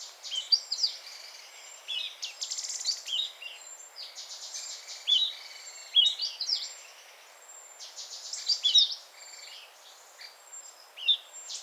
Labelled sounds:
Blue-winged Minla (Actinodura cyanouroptera)
- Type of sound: call